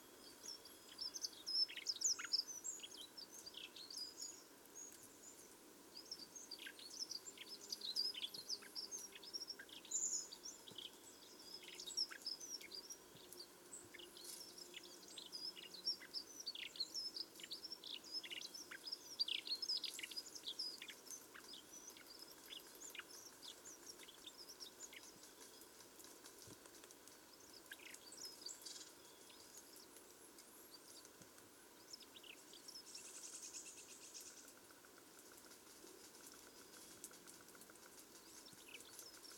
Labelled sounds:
Dunnock (Prunella modularis)
- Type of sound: muffled song, subsong
- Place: Raizeux, Yvelines, Île-de-France, France
- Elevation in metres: 130
- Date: 2022-01-21 17:00
- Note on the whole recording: Muffled song (bird only 4-5 meters away) decreasing in volume during the recording